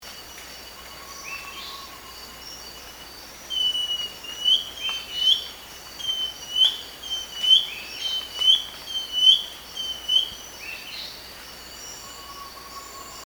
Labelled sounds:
Cinereous Mourner (Laniocera hypopyrra)
- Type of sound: song
- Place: Cristalino Jungle Lodge, Alta Floresta, Mato Grosso, Brazil
- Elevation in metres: 260
- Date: 2018-10-28 06:30
- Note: About 40ft away in understory of terra firme. Same individual as XC444259